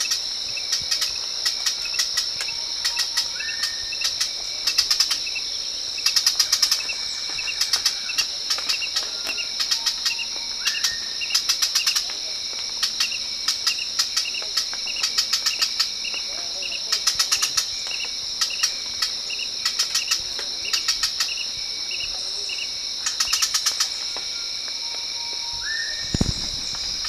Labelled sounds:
Niceforo's Wren (Thryophilus nicefori)